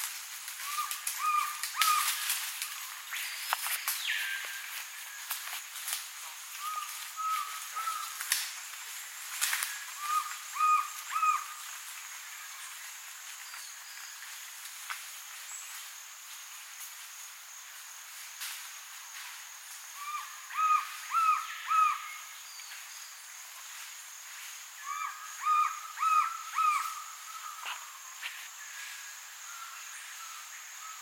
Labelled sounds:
Black-throated Trogon (Trogon rufus)
- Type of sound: call